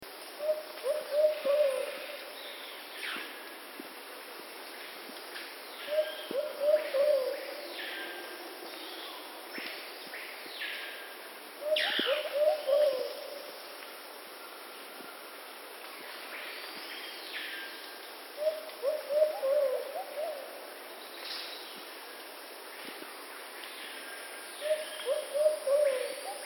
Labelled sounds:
Plumbeous Pigeon (Patagioenas plumbea)
- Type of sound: song
- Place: Capuchinbird Road, Bolivar, Venezuela
- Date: 2007-01-01 07:00